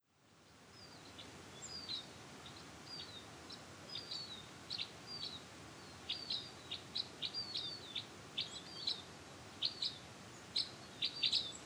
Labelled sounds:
Red Crossbill (Loxia curvirostra)
- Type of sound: flight call
- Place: Degersjön, Umeå Municipality, Västerbottens län, Sweden
- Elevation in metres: 50
- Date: 2022-04-02 07:00